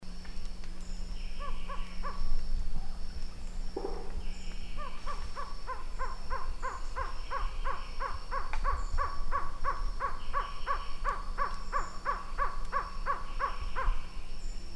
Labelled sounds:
Slaty-tailed Trogon (Trogon massena)
- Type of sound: song
- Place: Chan Chich lodge, Belize
- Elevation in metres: 140
- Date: 2019-03-06 18:19